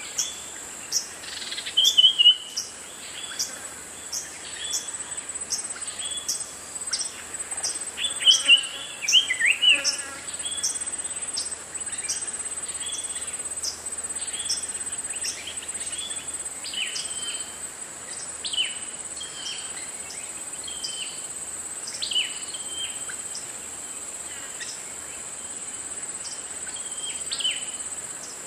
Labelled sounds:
Ashy Tailorbird (Orthotomus ruficeps)